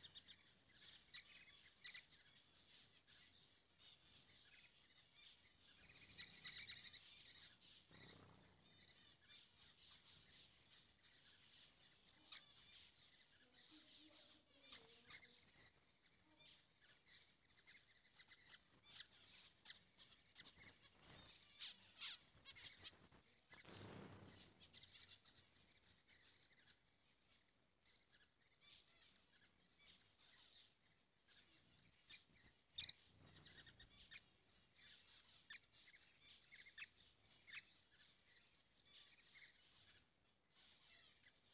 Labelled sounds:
Painted Finch (Emblema pictum)